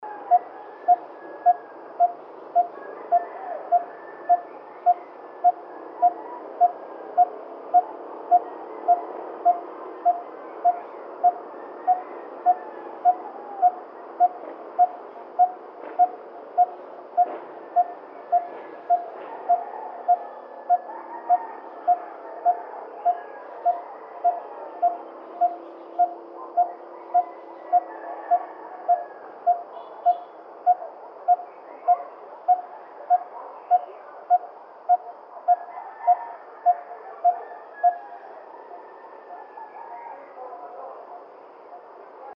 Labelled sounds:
Coppersmith Barbet (Psilopogon haemacephalus)
- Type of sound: song
- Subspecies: cebuensis
- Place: Nug-As Forest, Alcoy, Cebu, Central Visayas, Philippines
- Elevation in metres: 750
- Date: 2020-03-02 17:06